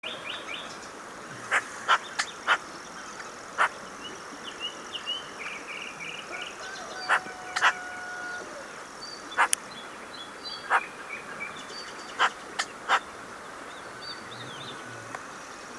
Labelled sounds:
Eurasian Magpie (Pica pica)
- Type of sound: call
- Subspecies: bactriana
- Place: Temirlan, Ordabasy District, South Kazakhstan, Kazakhstan
- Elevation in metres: 280
- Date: 2014-05-15 04:30